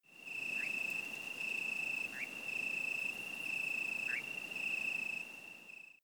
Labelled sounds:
European Nightjar (Caprimulgus europaeus)
- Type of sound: flight call
- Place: Felluns, Pyrénées-Orientales, Occitanie, France
- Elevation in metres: 500
- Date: 2019-08-22 02:35